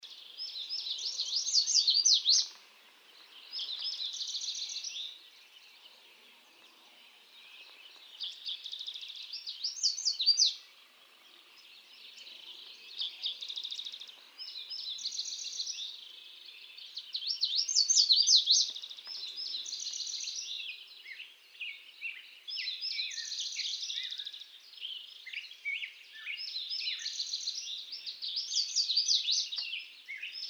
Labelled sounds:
Red-faced Warbler (Cardellina rubrifrons)
- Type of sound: call, dawn song
- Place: Twilight Campground, Pinaleno Mountains, Graham County, Arizona, United States
- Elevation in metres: 2300
- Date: 2016-05-20 05:18
- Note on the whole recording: Across the road from No 2 and counter-singing; doing some day songs now as well as some dawn songs? Individual No 3, 1st recording